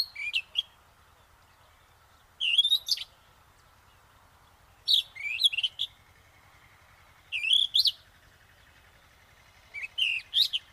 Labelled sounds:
Rufous-tailed Scrub Robin (Cercotrichas galactotes)
- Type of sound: song